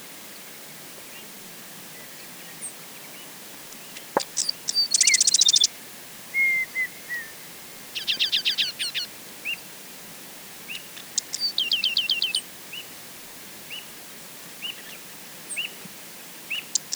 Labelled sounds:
Grass Wren (Cistothorus platensis)
- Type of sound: canto